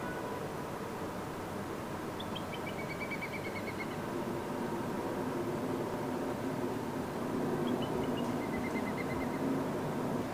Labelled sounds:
Little Grebe (Tachybaptus ruficollis)
- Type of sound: nocturnal flight call
- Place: Montpellier, Hérault, Occitanie, France
- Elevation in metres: 40
- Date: 2021-02-24 20:27